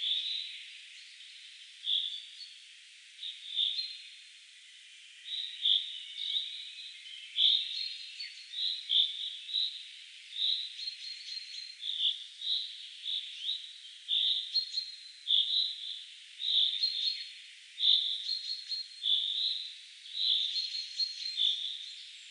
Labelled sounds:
Common Chaffinch (Fringilla coelebs)